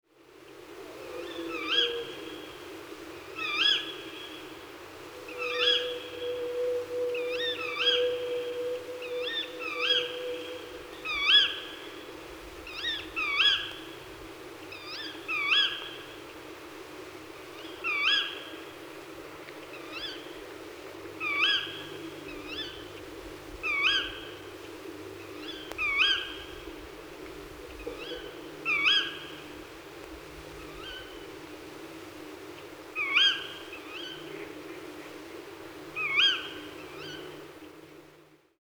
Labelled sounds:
Tawny Owl (Strix aluco)
- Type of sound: call
- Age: adult
- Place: Skåne, Sweden
- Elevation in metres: 150